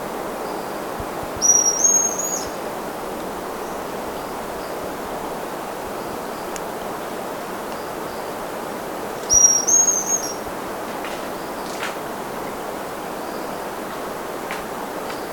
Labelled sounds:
Bronze-olive Pygmy Tyrant (Pseudotriccus pelzelni)
- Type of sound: song
- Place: El Incienso, Peru
- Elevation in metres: 2100
- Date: 2016-10-07 08:30